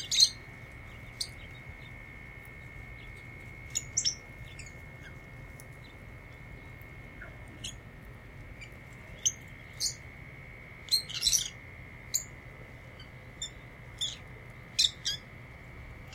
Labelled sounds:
Rosy-faced Lovebird (Agapornis roseicollis)
- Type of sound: call